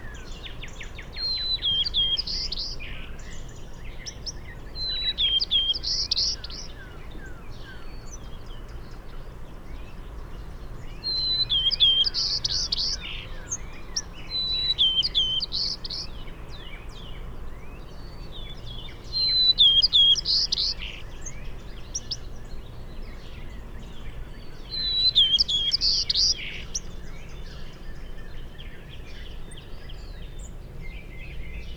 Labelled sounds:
White-crowned Sparrow (Zonotrichia leucophrys)
- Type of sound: song